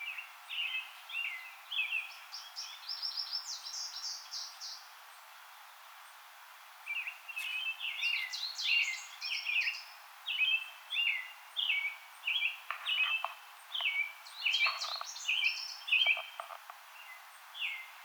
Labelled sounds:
American Goldfinch (Spinus tristis)
- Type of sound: song
- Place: Heiskell, Anderson County, Tennessee, United States
- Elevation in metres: 280
- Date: 2016-06-25 18:00